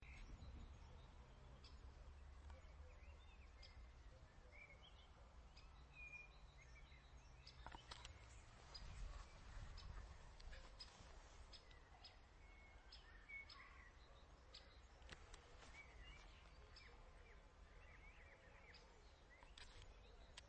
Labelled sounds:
Great Spotted Woodpecker (Dendrocopos major)
- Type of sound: call
- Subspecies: pinetorum
- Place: Gmina Kęty (near Kęty), Powiat oświęcimski, Małopolskie, Poland
- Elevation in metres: 280
- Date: 2021-04-29 19:15